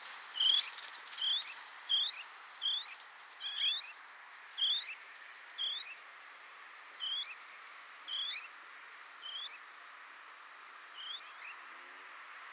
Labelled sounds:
Crested Lark (Galerida cristata)
- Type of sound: flight call
- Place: Corbreuse, Essonne, Île-de-France, France
- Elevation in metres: 150
- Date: 2020-01-18 09:00